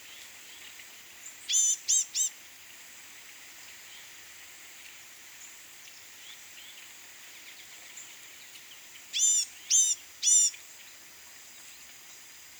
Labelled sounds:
Blue-grey Gnatcatcher (Polioptila caerulea)